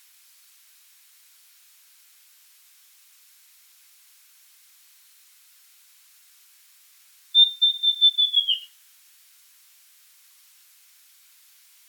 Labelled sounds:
Southern Chestnut-tailed Antbird (Sciaphylax hemimelaena)
- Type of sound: song